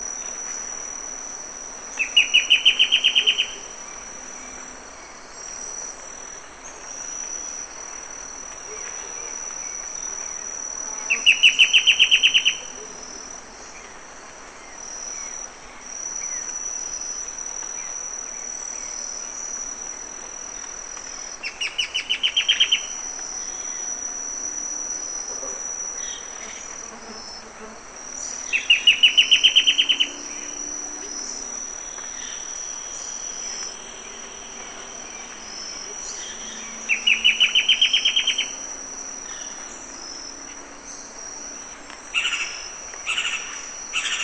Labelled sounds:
Dusky Antbird (Cercomacroides tyrannina)
- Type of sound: song
- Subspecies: crepera
- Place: Palenque ruins, Chiapas 50 -, Mexico
- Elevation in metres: 200
- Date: 1998-11-21 07:00